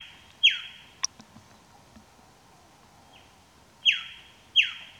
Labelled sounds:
Eastern Yellow Robin (Eopsaltria australis)
- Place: Binya, Carrathool Shire Council, New South Wales, Australia
- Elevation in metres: 300
- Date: 2020-07-31 11:34